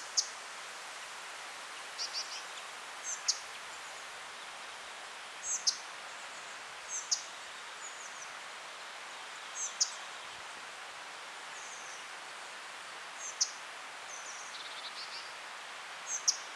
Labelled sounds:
Spotted Flycatcher (Muscicapa striata)
- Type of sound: song